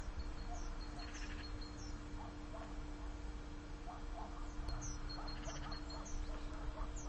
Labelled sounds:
Eurasian Magpie (Pica pica)
- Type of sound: call
- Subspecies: pica
- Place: Gmina Kęty (near Kęty), Powiat oświęcimski, Małopolskie, Poland
- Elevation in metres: 280
- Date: 2022-02-04 13:10